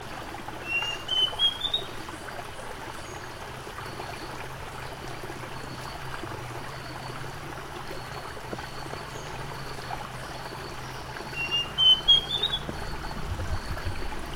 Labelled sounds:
Northern Chestnut-tailed Antbird (Sciaphylax castanea)
- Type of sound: song
- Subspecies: castanea
- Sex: female
- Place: Reserva Maycu, Nangaritza, Provincia de Zamora Chinchipe, Ecuador
- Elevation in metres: 1000
- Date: 2020-01-31 08:00